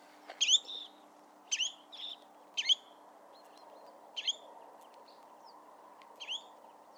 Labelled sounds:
Spotted Redshank (Tringa erythropus)
- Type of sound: flight call
- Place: Degernäs, Umeå, Västerbottens län, Sweden
- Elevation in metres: 10
- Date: 2018-08-26 08:00